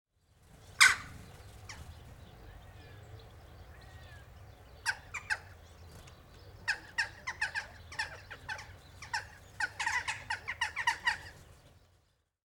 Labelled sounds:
Western Jackdaw (Coloeus monedula)
- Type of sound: call
- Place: Cordes-sur-Ciel, Tarn, Occitanie, France
- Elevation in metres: 280
- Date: 2022-01-28 11:00
- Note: High-pass filtered. fr2 + strereo clippy em272